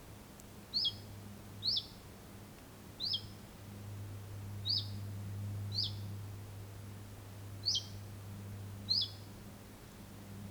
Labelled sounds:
Common Chiffchaff (Phylloscopus collybita)
- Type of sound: call